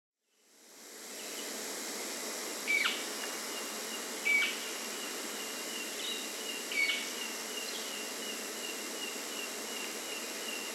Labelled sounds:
Metallic Starling (Aplonis metallica)
- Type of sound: call
- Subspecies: metallica
- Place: Bramston Beach, Cairns Regional, Queensland, Australia
- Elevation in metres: 0
- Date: 2020-01-22 08:30